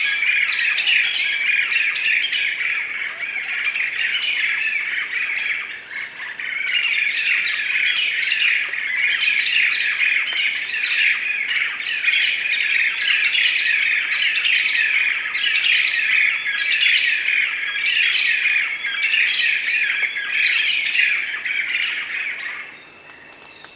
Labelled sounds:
Black Nunbird (Monasa atra)
- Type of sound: song